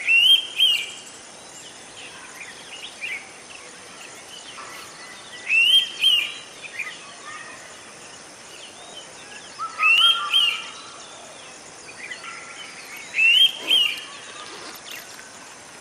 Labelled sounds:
Indian Pitta (Pitta brachyura)
- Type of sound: song
- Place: Bardia National Park, Bethany Communal Forest, Nepal
- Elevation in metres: 145
- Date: 2015-05-28 08:30